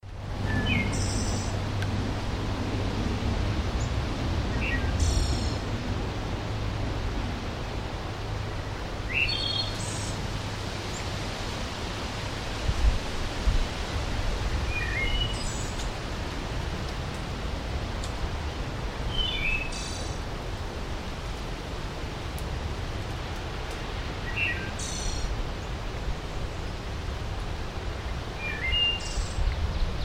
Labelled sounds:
Wood Thrush (Hylocichla mustelina)
- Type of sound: song
- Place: Châteauguay, Canada
- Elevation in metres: 30
- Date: 2015-05-20 10:00